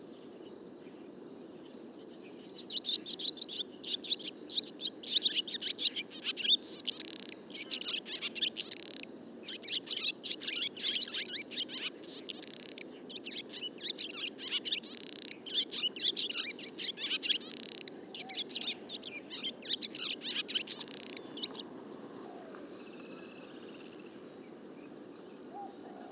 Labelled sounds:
Barn Swallow (Hirundo rustica)
- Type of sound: song
- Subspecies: gutturalis
- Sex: male
- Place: Hong Kong, Tai Sang Wai, Yuen Long District, New Territories, China
- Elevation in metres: 5
- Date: 2019-04-20 10:00
- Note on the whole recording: Male perched on wire